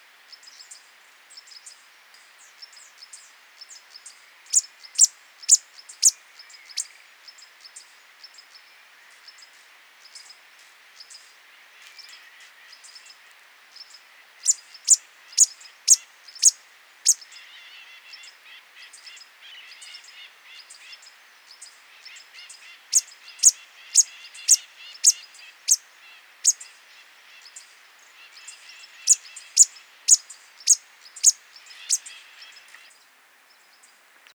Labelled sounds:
Sparkling Violetear (Colibri coruscans)
- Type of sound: song